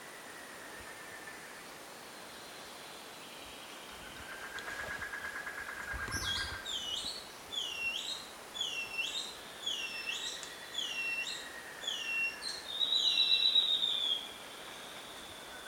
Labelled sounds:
Cinereous Mourner (Laniocera hypopyrra)
- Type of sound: song
- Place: Sistemas de Trilhas do PPBio, Parque Nacional do Viruá, Caracaraí, Roraima, Brazil
- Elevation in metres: 80
- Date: 2018-03-16 06:00